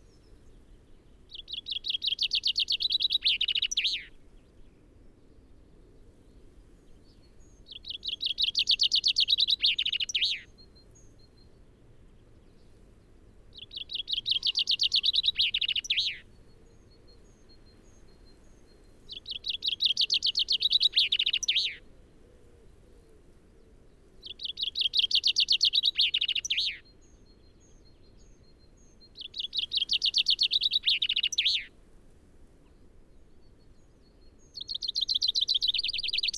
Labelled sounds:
Common Chaffinch (Fringilla coelebs)